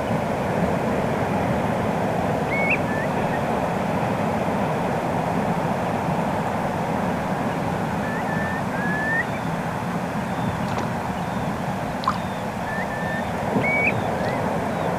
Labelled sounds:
Common Ringed Plover (Charadrius hiaticula)
- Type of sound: nocturnal flight call